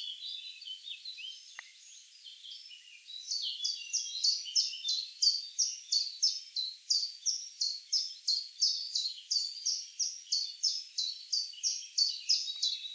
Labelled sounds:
Common Chiffchaff (Phylloscopus collybita)
- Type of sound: song